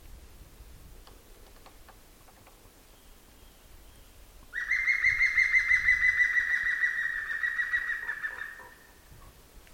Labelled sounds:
European Green Woodpecker (Picus viridis)
- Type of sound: song
- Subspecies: viridis
- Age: adult
- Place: Mátrakeresztes, Hungary
- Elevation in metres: 650
- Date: 2022-03-25 10:00
- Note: Typical 'yaffle' territorial call/song. Mixed deciduous forest of mainly beech-hornbeam-oak. Same bird as in recording XC711271, but a slightly alternative version